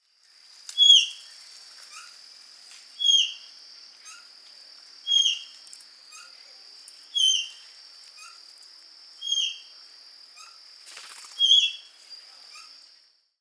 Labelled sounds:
Rufous-naped Bellbird (Aleadryas rufinucha)
- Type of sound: song
- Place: Enga Province; Kumul Lodge, Papua New Guinea
- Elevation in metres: 2800
- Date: 2012-07-24 09:00